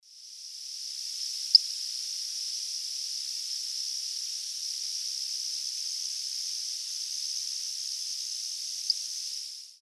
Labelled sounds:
Sickle-winged Nightjar (Eleothreptus anomalus)
- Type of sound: song
- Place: Rincon Santa Maria, Ituzaingo, Corrientes, Argentina
- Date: 2003-01-11